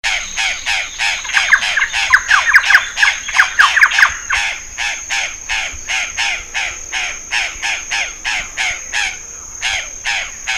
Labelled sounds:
Purplish Jay (Cyanocorax cyanomelas)
- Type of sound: song
- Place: Nossa Senhora do Livramento, Mato Grosso, Brazil
- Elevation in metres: 130
- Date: 2014-03-29 08:30